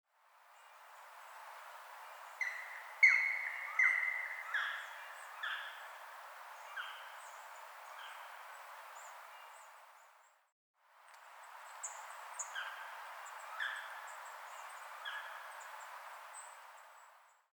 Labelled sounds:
Black Woodpecker (Dryocopus martius)
- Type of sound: call
- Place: Gmina Iłowo-Osada (near Iłowo-Osada), Działdowo County, Warmian-Masurian Voivodeship, Poland
- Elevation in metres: 150
- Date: 2013-12-22 12:30